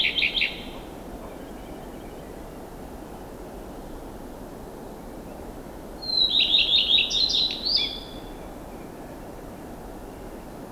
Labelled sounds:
Common Redstart (Phoenicurus phoenicurus)
- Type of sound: song